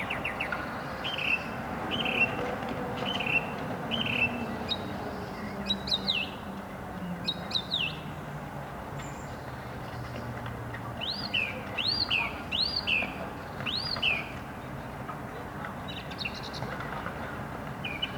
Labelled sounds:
Song Thrush (Turdus philomelos)
- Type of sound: song